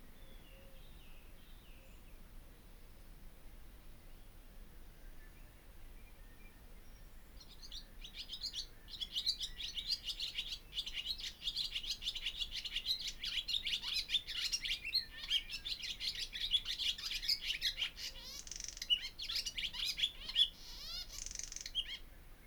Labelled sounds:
Barn Swallow (Hirundo rustica)
- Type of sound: song